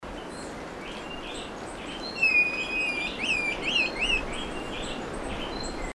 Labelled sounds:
Brown-billed Scythebill (Campylorhamphus pusillus)
- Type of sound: call
- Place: Cerro Colorado, Comarca Ngobe-Bugle (formerly Chiriqui province), Panama
- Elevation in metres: 1600
- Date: 2012-01-23